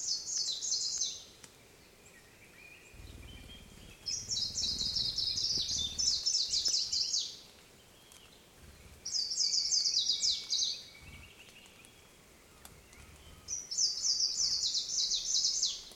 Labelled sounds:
Greenish Warbler (Phylloscopus trochiloides)
- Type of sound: song